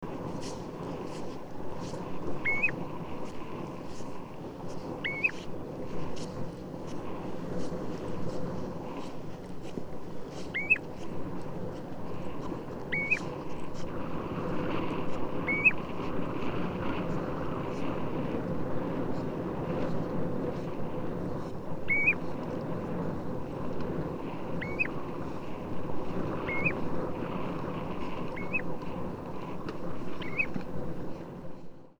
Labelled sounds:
Common Ringed Plover (Charadrius hiaticula)
- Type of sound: alarm call
- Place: Ny-Ålesund, Svalbard, Norway
- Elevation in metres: 10
- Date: 2007-07-13